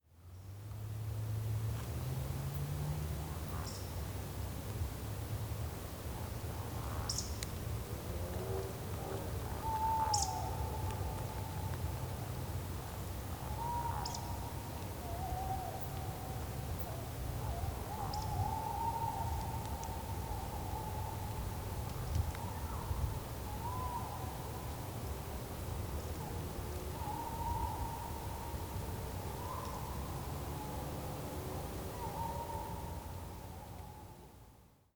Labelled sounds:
Eurasian Woodcock (Scolopax rusticola)
- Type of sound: song
- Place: Naturpark Stromberg-Heuchelberg, Baden-Württemberg, Germany
- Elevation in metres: 300
- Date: 2021-05-09 21:44